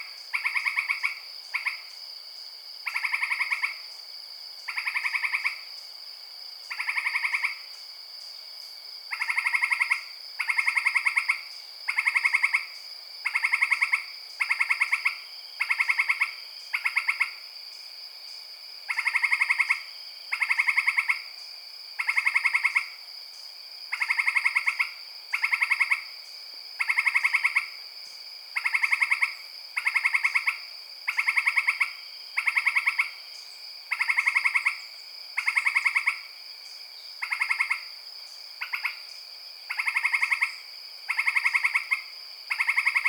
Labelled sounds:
White-crowned Tapaculo (Scytalopus atratus)
- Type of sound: song